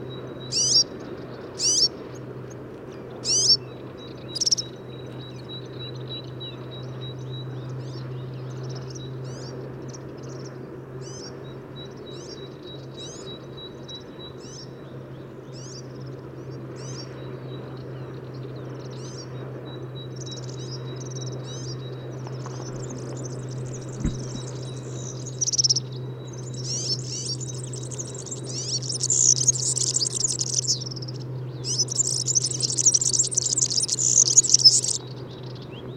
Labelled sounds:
European Serin (Serinus serinus)